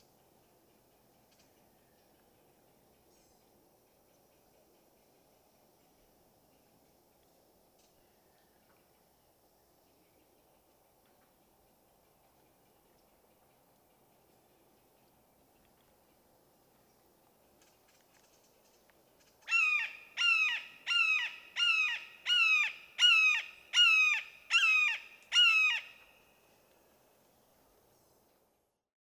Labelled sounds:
Red-shouldered Hawk (Buteo lineatus)
- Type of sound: call